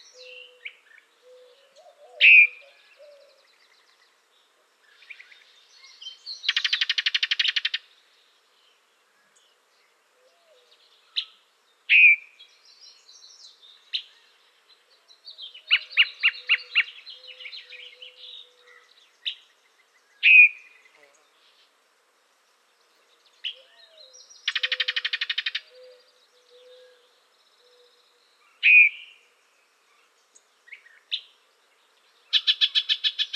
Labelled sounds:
Yellow-breasted Chat (Icteria virens)
- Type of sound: song